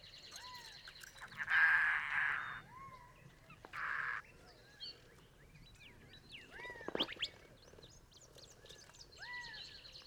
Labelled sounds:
Curve-billed Thrasher (Toxostoma curvirostre)